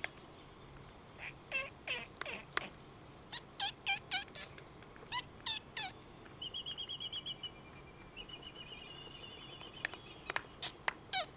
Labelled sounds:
Laysan Albatross (Phoebastria immutabilis)